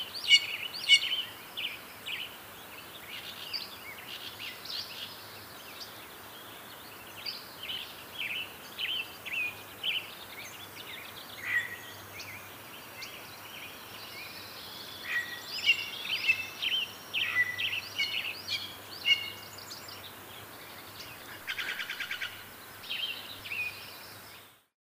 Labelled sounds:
Steller's Jay (Cyanocitta stelleri)
- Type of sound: call
- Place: Grand Teton National Park, Death Canyon Trail, Teton County, Wyoming, United States
- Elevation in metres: 2200
- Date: 2015-06-01 08:31
- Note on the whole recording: pair in tree